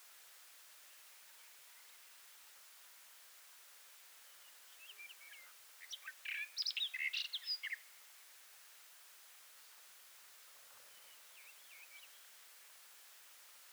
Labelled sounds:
Barred Warbler (Curruca nisoria)
- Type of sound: song